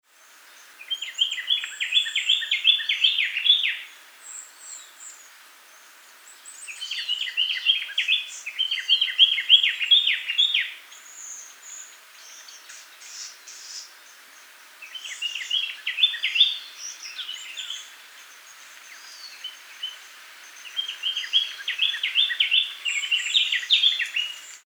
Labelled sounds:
Dark Newtonia (Newtonia amphichroa)
- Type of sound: song
- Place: Ranomafana National Park, Madagascar
- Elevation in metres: 950
- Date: 2019-08-09